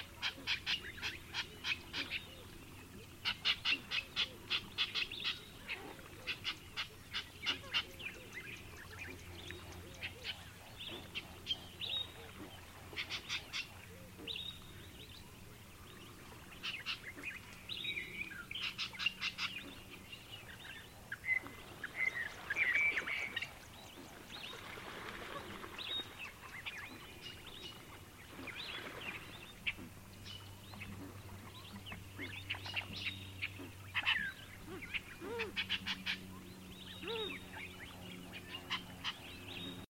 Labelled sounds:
Lesser Swamp Warbler (Acrocephalus gracilirostris)
- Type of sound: call